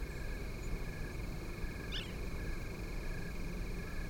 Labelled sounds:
Yellow-bellied Sapsucker (Sphyrapicus varius)
- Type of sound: nocturnal flight call
- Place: Cavan-Monaghan (near Millbrook), Peterborough County, Ontario, Canada
- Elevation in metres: 240
- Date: 2021-09-28 01:00
- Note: Nocturnal flight call station